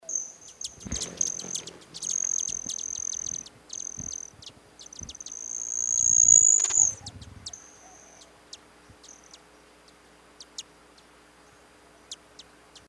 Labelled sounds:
Broad-tailed Hummingbird (Selasphorus platycercus)
- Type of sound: call
- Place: Portal, Arizona, United States
- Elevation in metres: 1400
- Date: 2013-04-19 16:44
- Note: One display dive